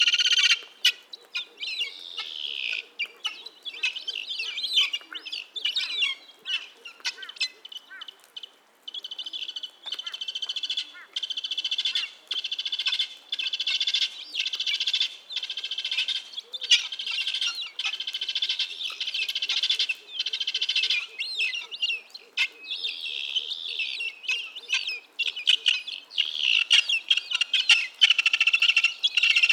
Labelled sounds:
Vulturine Guineafowl (Acryllium vulturinum)
- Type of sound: call, song
- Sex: female, male
- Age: adult
- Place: Mpala Research Centre, Kenya
- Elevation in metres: 1700
- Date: 2022-08-26 16:30